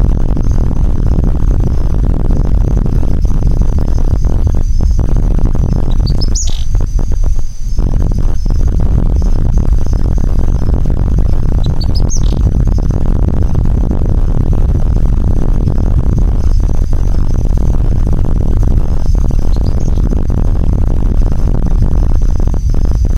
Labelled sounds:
Bearded Tachuri (Polystictus pectoralis)
- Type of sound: song